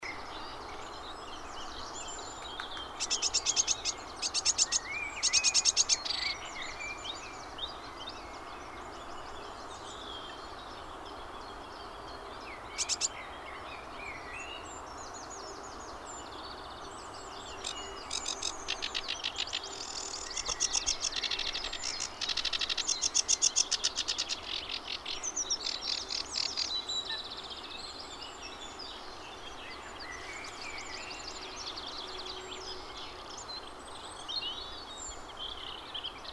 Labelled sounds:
Sedge Warbler (Acrocephalus schoenobaenus)
- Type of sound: song
- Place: Fishers Green, Lea Valley Park, United Kingdom
- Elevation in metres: 20
- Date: 2016-05-07 08:25